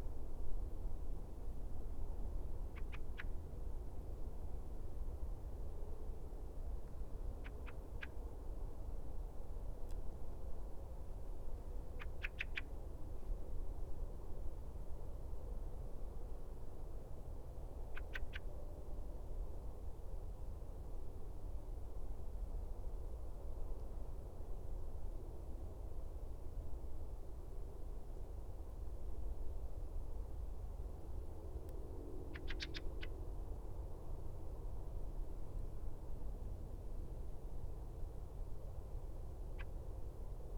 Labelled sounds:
Fieldfare (Turdus pilaris)